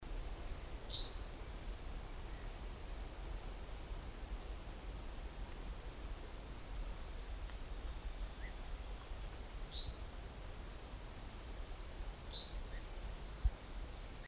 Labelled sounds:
Yellow-olive Flatbill (Tolmomyias sulphurescens)
- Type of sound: call
- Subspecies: sulphurescens
- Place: Parque Nacional Itatiaia (Hotel Simon), Rio de Janeiro, Brazil
- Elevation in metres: 1080
- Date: 2004-02-22